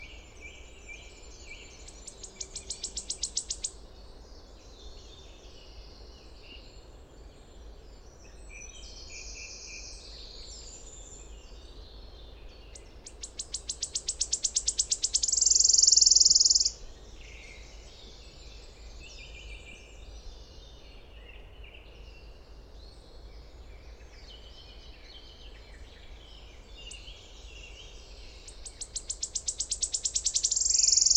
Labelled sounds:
Wood Warbler (Phylloscopus sibilatrix)
- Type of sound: song
- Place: Ireland (near Monaghan), Monaghan, County Monaghan, Ireland
- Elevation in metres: 100
- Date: 2021-05-22 9:00